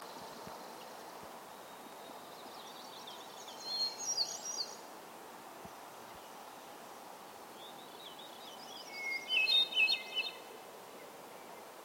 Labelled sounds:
Hermit Thrush (Catharus guttatus)
- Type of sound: song
- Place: Algonquin Highlands, Haliburton County, Ontario, Canada
- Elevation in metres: 380
- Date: 2015-07-14 08:00
- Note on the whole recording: Nice recording but ruined by background species and veery that sings at the same time...still my best recording yet of this species and interesting to hear all the background species. Singing from Livingstone Lake Rd adjacent to Creek. This bird was singing from Spruce/Tamarack wet area